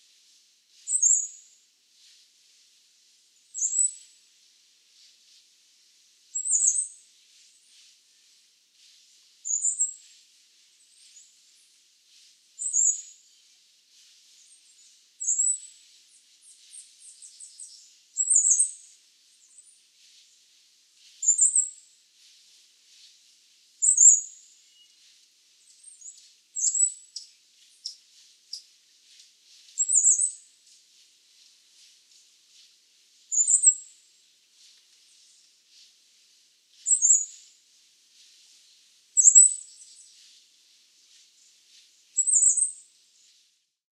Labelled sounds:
Wrenthrush (Zeledonia coronata)
- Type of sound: song